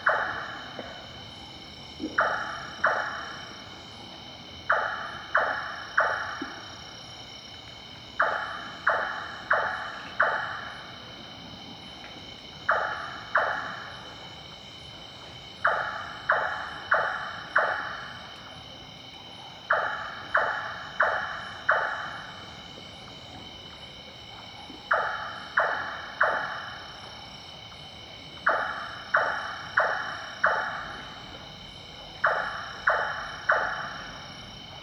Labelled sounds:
Large-tailed Nightjar (Caprimulgus macrurus)
- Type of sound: song